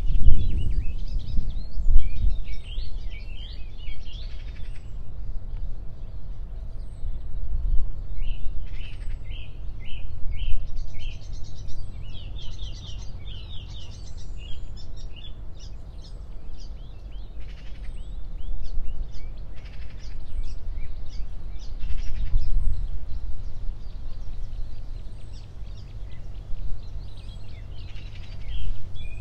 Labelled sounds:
Icterine Warbler (Hippolais icterina)
- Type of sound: song